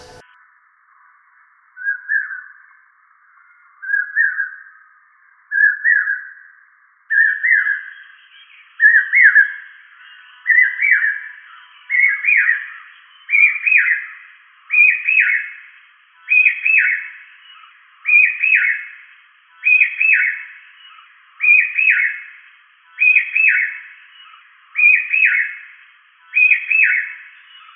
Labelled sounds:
Common Hawk-Cuckoo (Hierococcyx varius)
- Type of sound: song
- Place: Meppayur, Kozhikode, Kerala, India
- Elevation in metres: 30
- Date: 2020-03-20 07:00